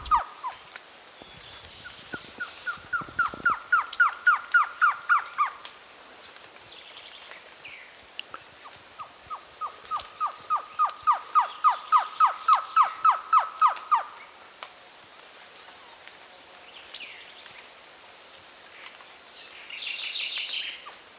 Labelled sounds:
Surucua Trogon (Trogon surrucura)
- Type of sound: song